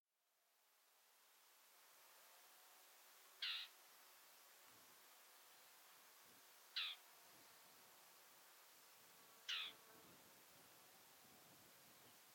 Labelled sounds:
Dartford Warbler (Curruca undata)
- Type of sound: alarm call, call
- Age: adult
- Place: Canedo, Ribeira de Pena, Vila Real, Portugal
- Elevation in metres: 800
- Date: 2021-04-27 10:00